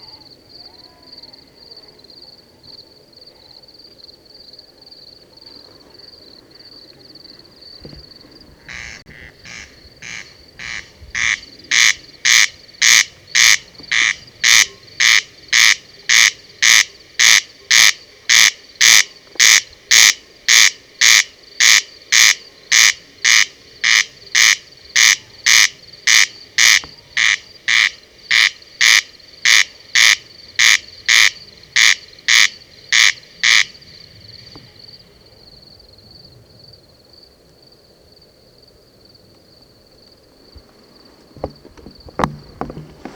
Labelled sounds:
Corn Crake (Crex crex)
- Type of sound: song